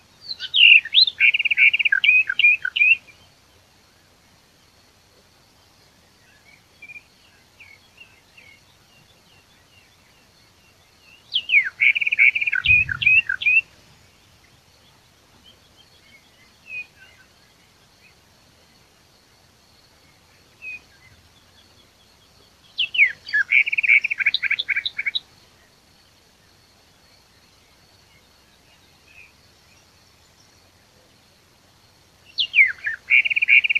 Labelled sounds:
Eastern Orphean Warbler (Curruca crassirostris)
- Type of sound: song